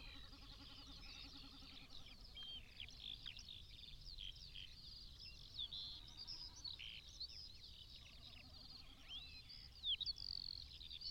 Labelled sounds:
Common Snipe (Gallinago gallinago)